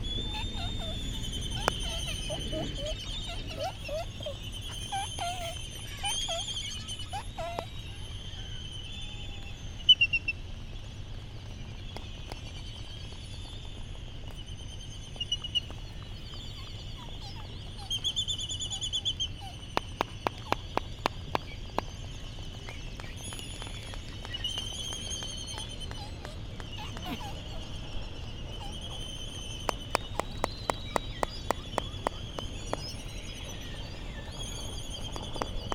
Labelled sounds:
Laysan Albatross (Phoebastria immutabilis)